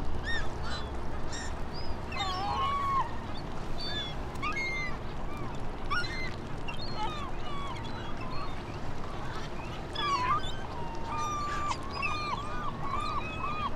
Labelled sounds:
Short-billed Gull (Larus brachyrhynchus)
- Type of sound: call